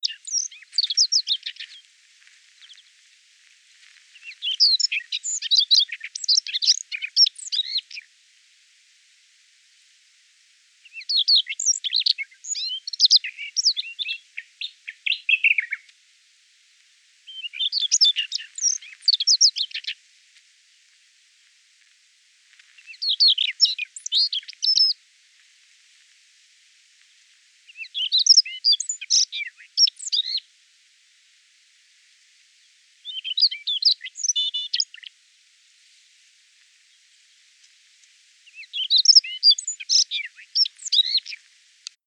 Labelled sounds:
Siberian Rubythroat (Calliope calliope)
- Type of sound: song
- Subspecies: camtschatkensis
- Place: Lake Saroma, Hokkaidō, Japan
- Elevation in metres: 0
- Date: 2018-06-10 13:30